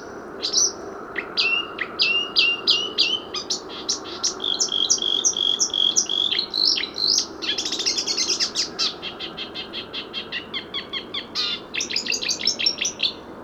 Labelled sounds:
Marsh Warbler (Acrocephalus palustris)
- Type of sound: song